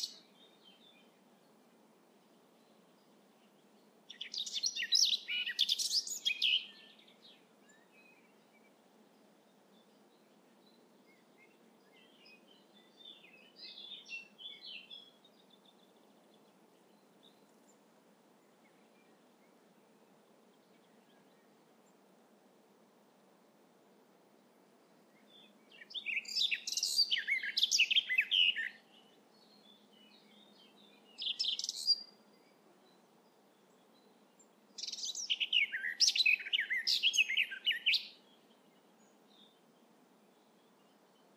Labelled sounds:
Garden Warbler (Sylvia borin)
- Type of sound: song